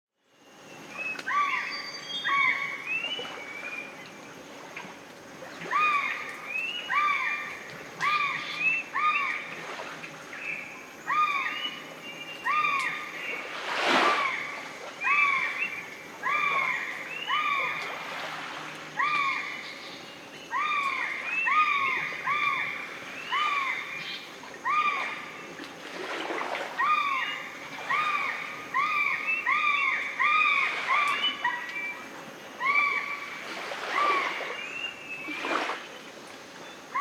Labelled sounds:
Grey Crow (Corvus tristis)
- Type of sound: call
- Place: near Marandan Weser, Batanta, Indonesia
- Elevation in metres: 30
- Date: 2019-08-26 08:30